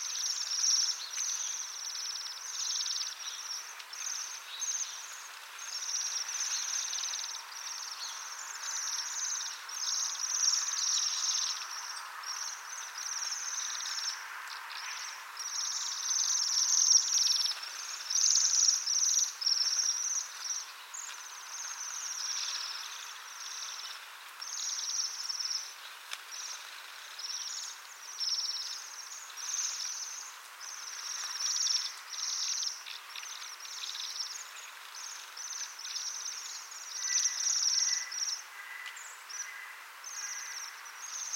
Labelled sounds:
Bohemian Waxwing (Bombycilla garrulus)